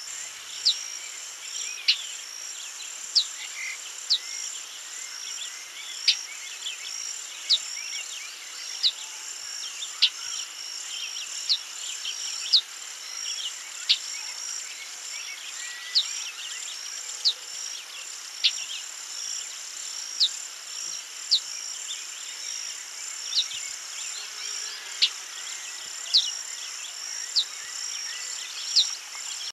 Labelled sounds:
White-browed Blackbird (Leistes superciliaris)